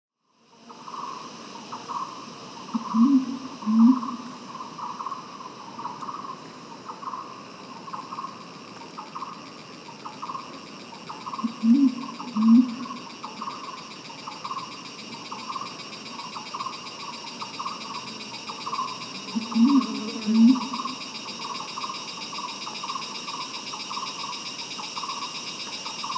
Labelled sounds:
Mountain Imperial Pigeon (Ducula badia)
- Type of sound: song
- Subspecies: badia
- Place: Fraser's Hill, Pahang, Malaysia
- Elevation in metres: 1200
- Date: 2019-09-12 09:00